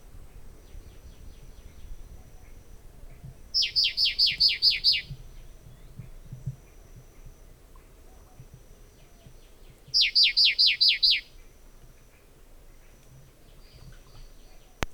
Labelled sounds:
Mangrove Vireo (Vireo pallens)
- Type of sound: call